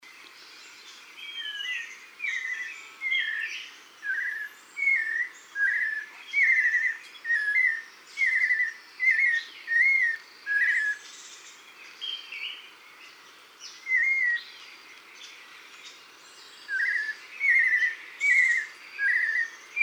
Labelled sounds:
White-necked Thrush (Turdus albicollis)
- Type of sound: song
- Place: Boa Nova, BA - wet forest, Brazil
- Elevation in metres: 700
- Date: 2001-11-07 05:26